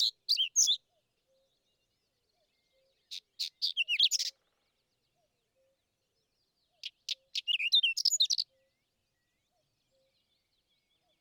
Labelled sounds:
Whinchat (Saxicola rubetra)